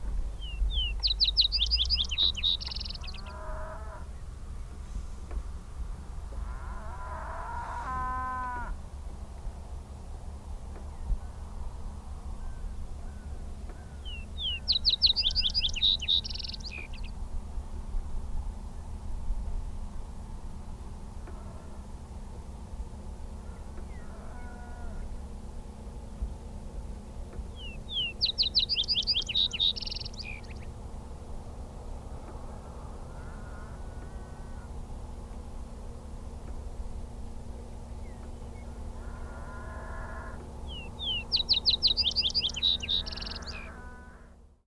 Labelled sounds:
Vesper Sparrow (Pooecetes gramineus)
- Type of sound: song
- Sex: male
- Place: Seymour Lake, Jackson County, Colorado, United States
- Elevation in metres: 2500
- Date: 2017-04-30 7:19
- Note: Bird was sitting on a fence line. Cow in the field behind the bird